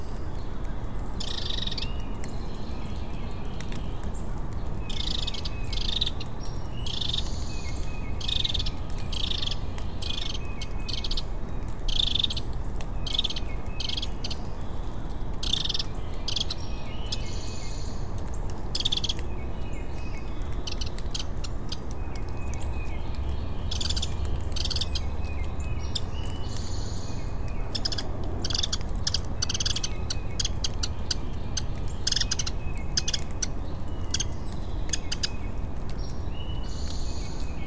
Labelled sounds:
Winter Wren (Troglodytes hiemalis)
- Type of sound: song
- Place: Asheville, Buncombe County, North Carolina, United States
- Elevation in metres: 750
- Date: 2021-02-15 07:00
- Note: This audio was recorded with an Automatic Recorder Wildlife Acoustics SM4